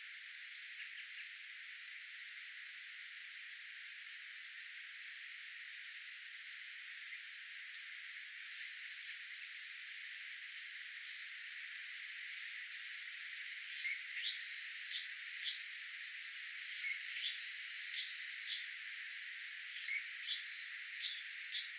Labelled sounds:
Anna's Hummingbird (Calypte anna)
- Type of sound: song